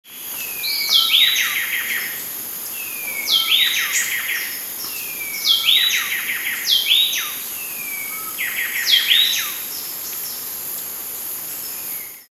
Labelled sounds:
White-breasted Wood Wren (Henicorhina leucosticta)
- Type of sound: song
- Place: Ecuador Wildsumaco, 5km NW Guagua Sumaco, Napo, Ecuador
- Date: 2010-10-15